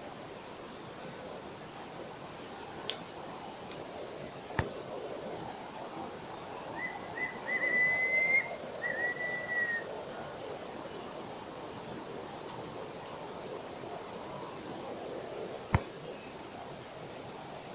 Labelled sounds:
Western Striolated Puffbird (Nystalus obamai)
- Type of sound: song